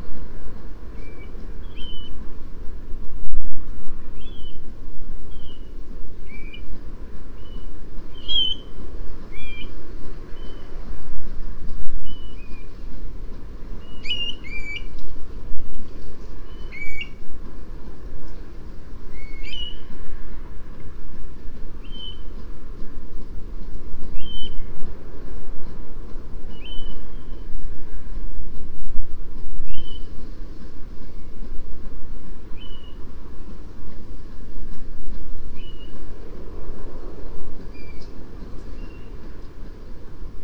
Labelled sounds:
European Golden Plover (Pluvialis apricaria)
- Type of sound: call, flight call
- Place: Inishbofin, Galway, Ireland
- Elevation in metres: 10
- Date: 2023-10-11 22:00